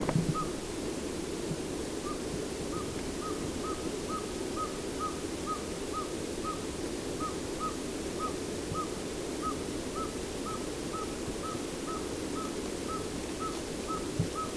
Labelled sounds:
Northern Saw-whet Owl (Aegolius acadicus)
- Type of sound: call
- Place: Angeles Crest Highway mile 60.7, San Gabriel Mountains, Los Angeles County, California, United States
- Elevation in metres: 2100
- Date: 2017-03-16 20:14